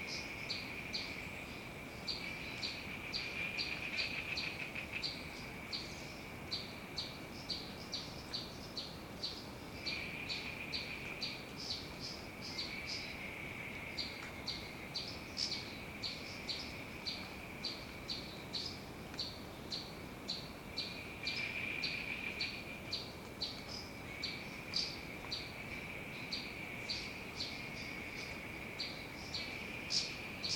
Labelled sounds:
Common Bush Tanager (Chlorospingus flavopectus)